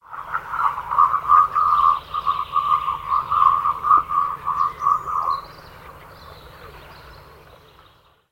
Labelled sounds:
Common Merganser (Mergus merganser)
- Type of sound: song
- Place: Kassinsaari, Putkilahti, Jyväskylä, Finland
- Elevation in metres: 80
- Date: 2008-04-27 07:00